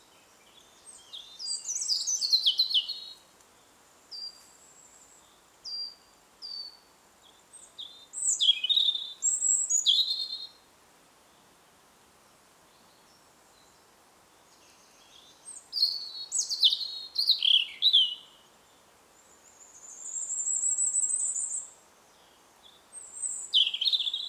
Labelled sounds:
European Robin (Erithacus rubecula)
- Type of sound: song